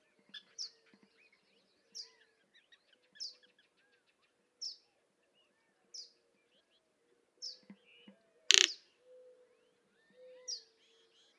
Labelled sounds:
Greater Roadrunner (Geococcyx californianus)
- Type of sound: bill rattle